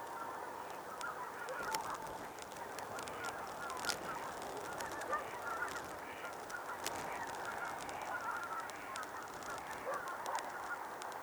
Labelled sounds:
Greater White-fronted Goose (Anser albifrons)
- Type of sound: nocturnal flight call